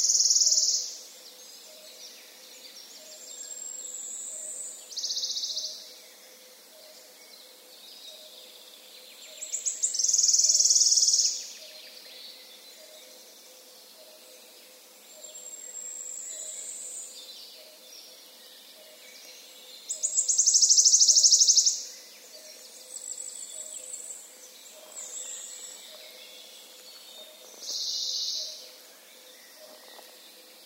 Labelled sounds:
Wood Warbler (Phylloscopus sibilatrix)
- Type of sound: song